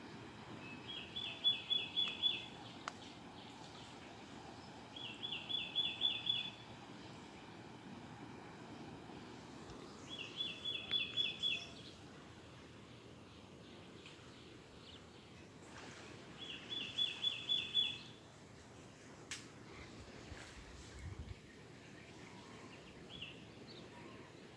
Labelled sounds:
Broad-billed Flycatcher (Myiagra ruficollis)
- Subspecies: mimikae
- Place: Nightcliff, Darwin Municipality, Northern Territory, Australia
- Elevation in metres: 10
- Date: 2021-10-17 06:27
- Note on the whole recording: vocalising from mangroves